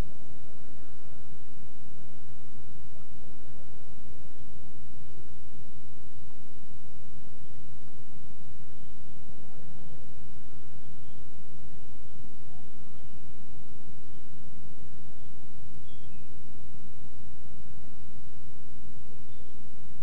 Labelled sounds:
European Golden Plover (Pluvialis apricaria)
- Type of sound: nocturnal flight call